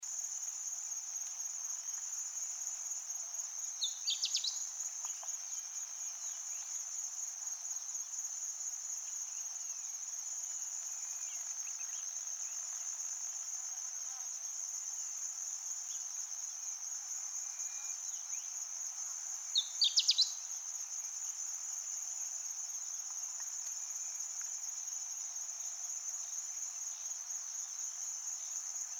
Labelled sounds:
Pale-footed Bush Warbler (Urosphena pallidipes)
- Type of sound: song
- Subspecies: laurentei
- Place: Nanling NNR-outside, Ruyuan County, Shaoguan Shi, Guangdong Sheng, China
- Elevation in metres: 480
- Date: 2016-05-15 18:00